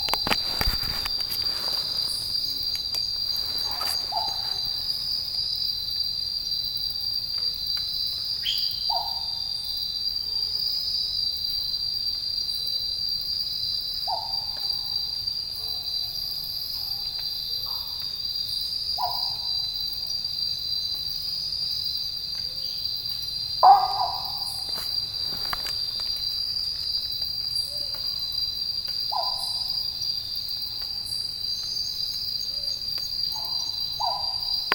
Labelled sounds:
Luzon Hawk-Owl (Ninox philippensis)
- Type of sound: call
- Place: Sibaliw Research Station Panay, Philippines
- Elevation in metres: 800
- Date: 2017-03-13 19:30